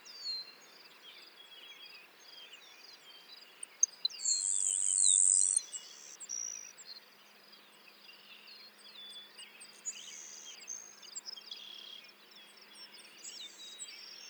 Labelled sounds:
Grasshopper Sparrow (Ammodramus savannarum)
- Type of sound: song